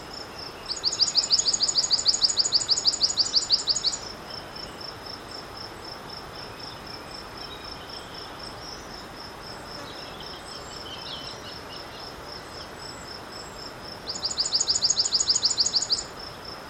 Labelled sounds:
Coal Tit (Periparus ater)
- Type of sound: song
- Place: Ferral, Montalegre, Vila Real, Portugal
- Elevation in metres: 340
- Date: 2017-05-07 18:00